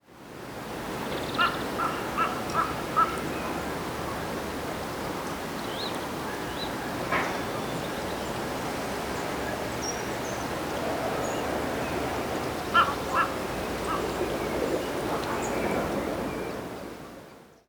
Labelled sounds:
Northern Raven (Corvus corax)
- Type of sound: flight call
- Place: Mata Nacional das Dunas de Vila Real de Santo António (near Vila Real de Santo António), Vila Real de Santo António, Faro, Portugal
- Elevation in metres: 0
- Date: 2022-04-01 11:36